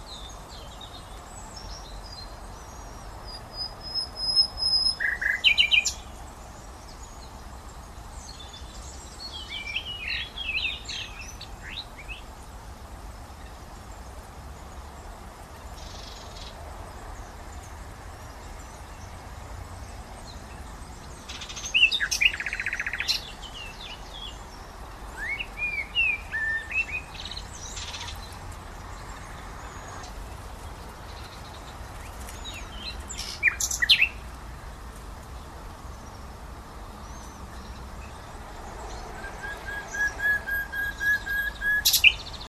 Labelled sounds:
Common Nightingale (Luscinia megarhynchos)
- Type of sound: song